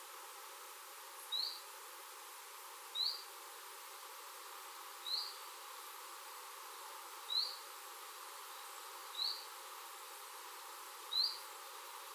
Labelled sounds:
Common Chiffchaff (Phylloscopus collybita)
- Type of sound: call